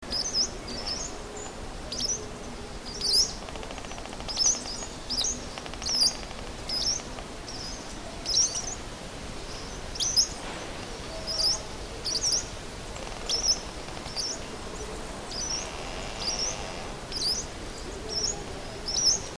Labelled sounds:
Black-winged Lovebird (Agapornis taranta)
- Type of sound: call
- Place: Addis Ababa, Ethiopia
- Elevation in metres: 2340
- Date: 2009-12-19 15:36